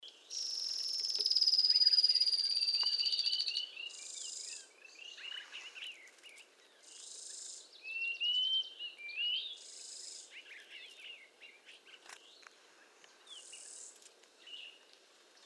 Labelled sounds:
White-striped Woodcreeper (Lepidocolaptes leucogaster)
- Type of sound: song
- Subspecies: umbrosus
- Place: Mesa El Campanero, Yécora, Sonora, Mexico
- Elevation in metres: 2100
- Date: 2018-05-17 05:57
- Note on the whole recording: more than one bird involved; most songs rather faint (distant), the first two best